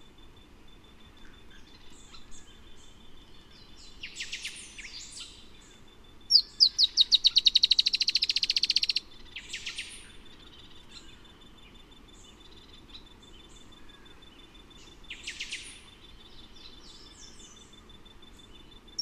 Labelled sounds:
Dusky-tailed Antbird (Drymophila malura)
- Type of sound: song